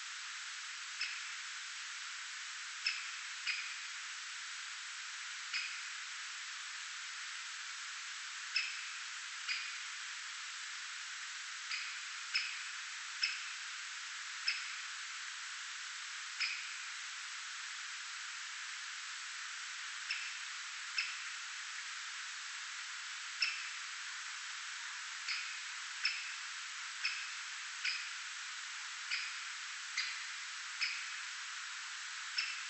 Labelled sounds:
Great Spotted Woodpecker (Dendrocopos major)
- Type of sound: call